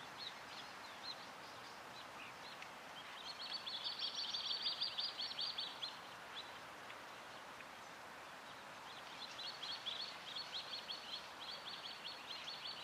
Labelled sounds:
Little Grebe (Tachybaptus ruficollis)
- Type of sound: begging call